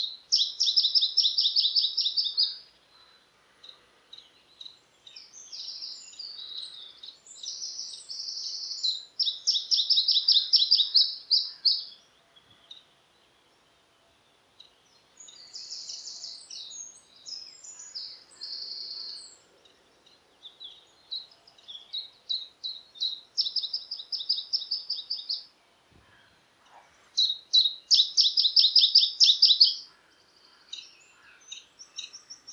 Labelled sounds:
Common Chiffchaff (Phylloscopus collybita)